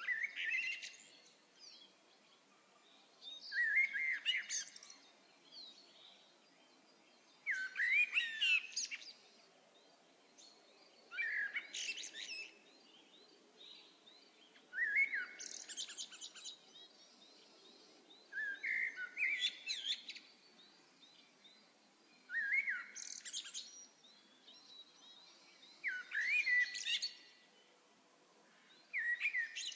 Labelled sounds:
Common Blackbird (Turdus merula)
- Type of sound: song